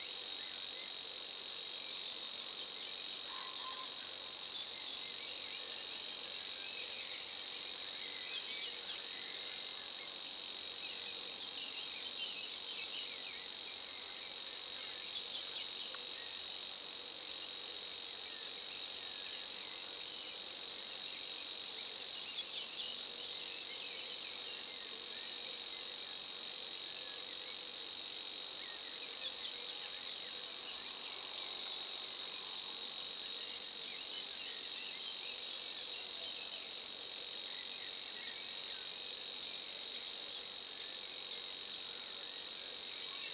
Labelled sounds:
Savi's Warbler (Locustella luscinioides)